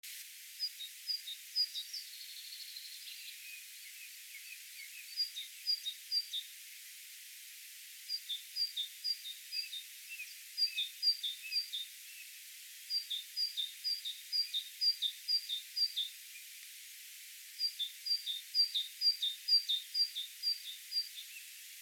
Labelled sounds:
Great Tit (Parus major)
- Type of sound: song
- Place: augsburg-siebentischwald-ehem. behringer hof, Germany
- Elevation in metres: 500
- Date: 2017-03-11 10:00